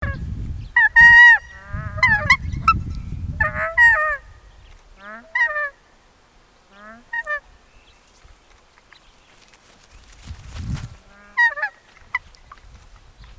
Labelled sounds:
Nene (Branta sandvicensis)
- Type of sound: call, trumpeting calls whilst feeding
- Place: Hakalau NWR, E slope Mauna Kea, Hawai'i (Big Island), HA, United States
- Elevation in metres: 1900
- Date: 2010-06-16 14:00